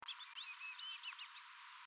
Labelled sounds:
Black-bellied Whistling Duck (Dendrocygna autumnalis)
- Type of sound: song
- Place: Jaú, São Paulo, Brazil
- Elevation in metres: 500
- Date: 2011-01-11 10:30